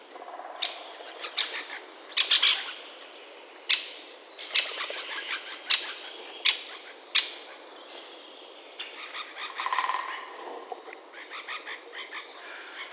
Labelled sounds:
Great Spotted Woodpecker (Dendrocopos major)
- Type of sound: alarm call, call, drumming, song
- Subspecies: pinetorum
- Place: Waldgelände Frohnau, Berlin, Germany
- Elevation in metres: 80
- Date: 2015-04-10 08:24